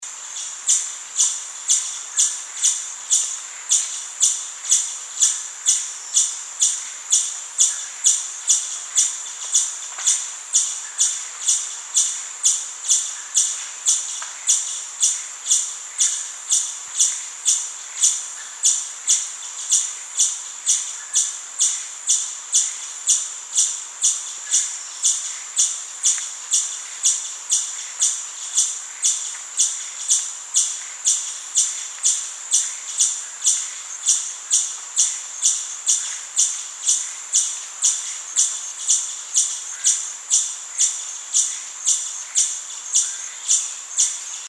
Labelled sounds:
Long-tailed Hermit (Phaethornis superciliosus)
- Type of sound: lekking
- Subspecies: superciliosus
- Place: Iwokrama Forest, Guyana
- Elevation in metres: 50
- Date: 2006-11-23 15:41